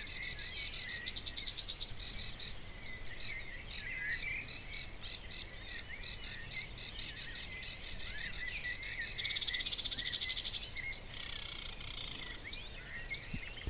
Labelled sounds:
Sedge Warbler (Acrocephalus schoenobaenus)
- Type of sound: song